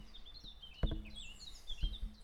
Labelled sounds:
Eurasian Blackcap (Sylvia atricapilla)
- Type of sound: song
- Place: Gmina Milicz (near Ruda Milicka), milicki, Województwo dolnośląskie, Poland
- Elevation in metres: 110
- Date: 2016-05-01 11:00
- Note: Bird sing from trees near the fish ponds